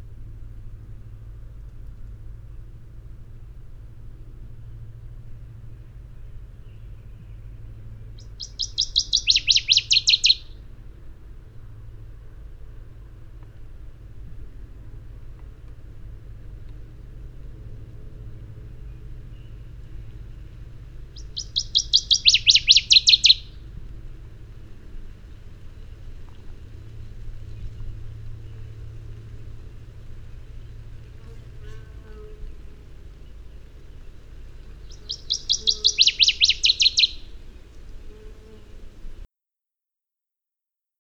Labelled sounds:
Northern Waterthrush (Parkesia noveboracensis)
- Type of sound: song